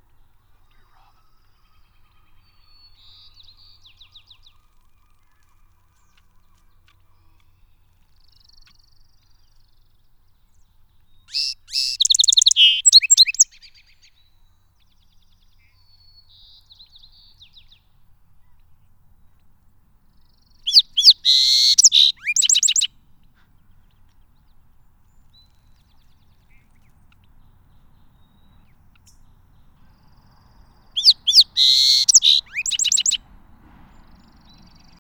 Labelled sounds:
Song Sparrow (Melospiza melodia)
- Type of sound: song